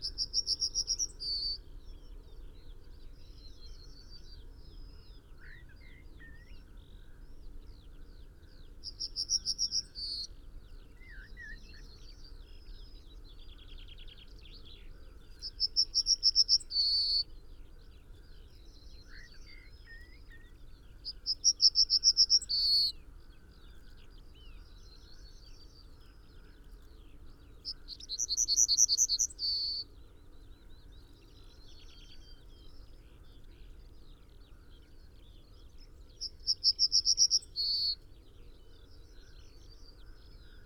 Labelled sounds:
Yellowhammer (Emberiza citrinella)
- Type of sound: song